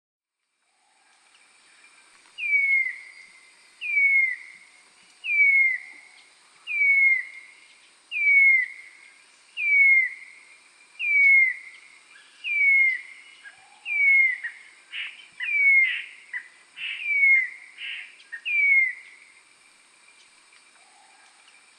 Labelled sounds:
Slaty-capped Shrike-Vireo (Vireolanius leucotis)
- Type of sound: song
- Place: Mozeskreek area, W Suriname, Suriname
- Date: 2014-03-10 17:00